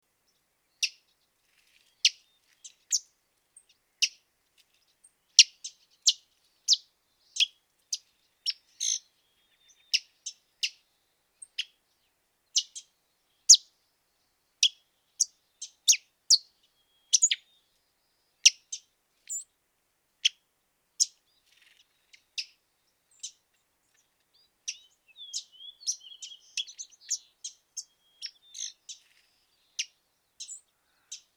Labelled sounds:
Slate-colored Fox Sparrow (Passerella schistacea)
- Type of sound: call
- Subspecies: altivagans
- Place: Wilcox Creek Campground, Jasper National Park, Alberta, Canada
- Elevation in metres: 2100
- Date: 2014-07-15 06:00